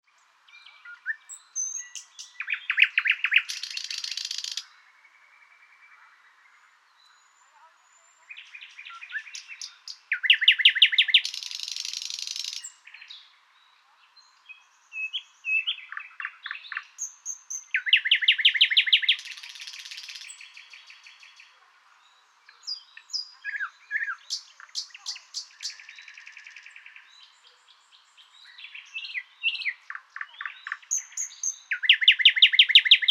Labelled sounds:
Thrush Nightingale (Luscinia luscinia)
- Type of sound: song
- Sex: male
- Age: adult
- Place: Warszawa, Warszawa, Mazowieckie, Poland
- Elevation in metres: 90
- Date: 2020-06-04 21:00